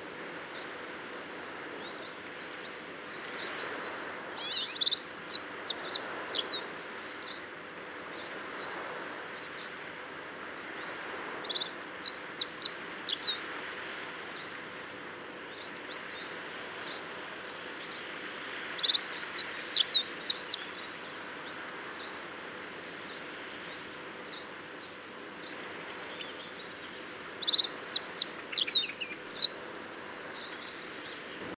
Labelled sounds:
Common Reed Bunting (Emberiza schoeniclus)
- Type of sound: song